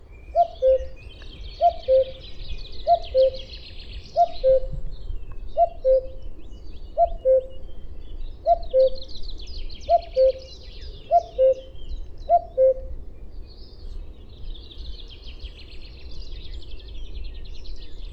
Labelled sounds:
Common Cuckoo (Cuculus canorus)
- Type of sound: song
- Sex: male
- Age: adult
- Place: Arrondissement de Mâcon (near Bussières), Saône-et-Loire, Bourgogne-Franche-Comté, France
- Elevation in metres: 400
- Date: 2022-04-27 10:00
- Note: Parabole Dodotronic - Enregistreur zoom F8N